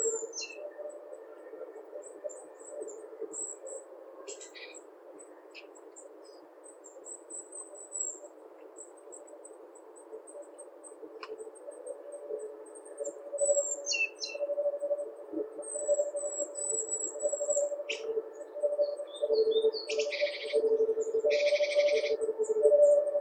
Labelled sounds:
Great Tit (Parus major)